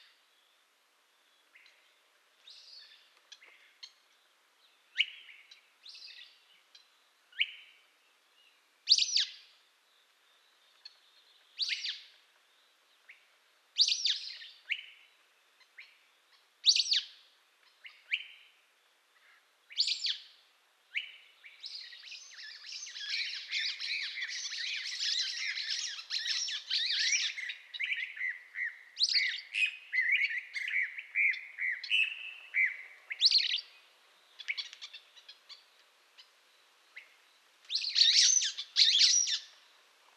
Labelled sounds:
Sulphur-bellied Flycatcher (Myiodynastes luteiventris)